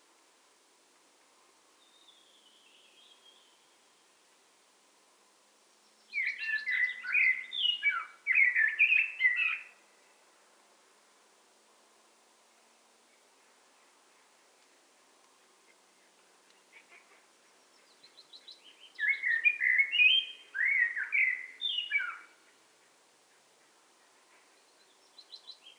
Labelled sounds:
Common Blackbird (Turdus merula)
- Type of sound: song